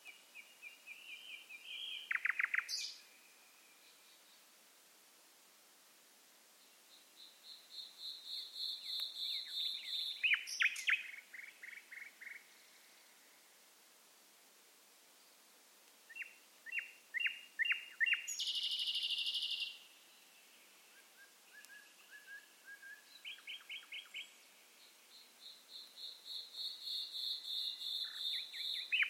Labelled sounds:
Common Nightingale (Luscinia megarhynchos)
- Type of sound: song